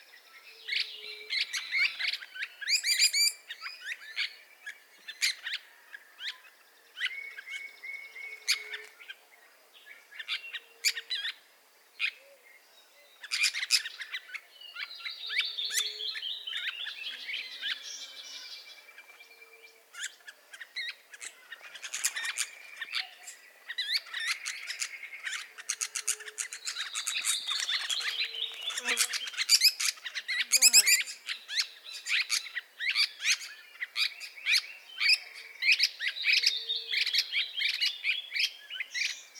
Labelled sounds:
Nutting's Flycatcher (Myiarchus nuttingi)
- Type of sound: call